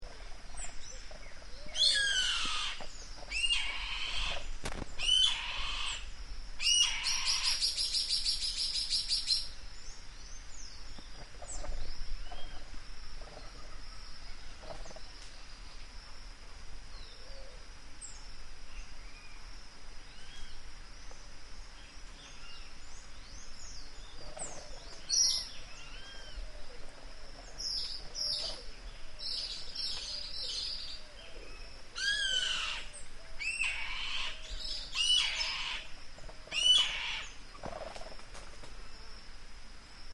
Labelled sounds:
Yellow-headed Caracara (Milvago chimachima)
- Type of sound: call
- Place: Reserva Ecológica de Guapi Açu (REGUA), RJ, Brazil
- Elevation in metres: 30
- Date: 2011-11-12 08:04